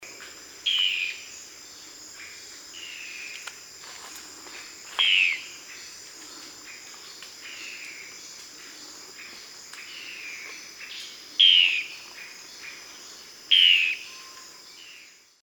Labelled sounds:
Dusky-throated Antshrike (Thamnomanes ardesiacus)
- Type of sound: Call
- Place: São Gabriel da Cachoeira, Amazonas, Brazil
- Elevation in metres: 70
- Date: 2004-08-05 09:18
- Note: Right bank of rio Negro - terra firme forest